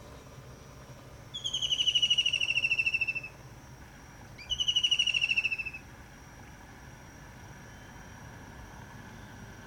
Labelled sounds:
White-throated Kingfisher (Halcyon smyrnensis)
- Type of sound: call
- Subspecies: perpulchra
- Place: Bang Kacha, Mueang Chanthaburi District, Chanthaburi, Thailand
- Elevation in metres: 0
- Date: 2023-07-20 09:00